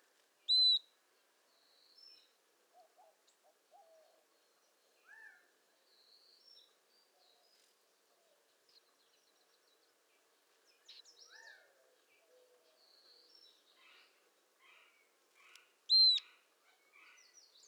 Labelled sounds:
Northern Beardless Tyrannulet (Camptostoma imberbe)
- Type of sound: call
- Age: adult
- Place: San Bernardino National Wildlife Refuge, Cochise County, Arizona, United States
- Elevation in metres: 1100
- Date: 2023-04-17 08:23
- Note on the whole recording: calling while gleaning in a leafless mesquite; different from recorded earlier; one little different call after 0:47